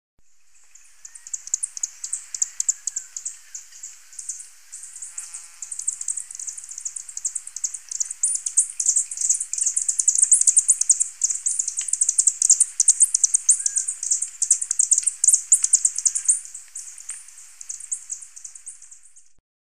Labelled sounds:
Collared Inca (Coeligena torquata)
- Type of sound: call, flight call
- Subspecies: fulgidigula
- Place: Pichincha: Tandayapa ridge 3 km SSW Tandayapa, Ecuador
- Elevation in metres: 2300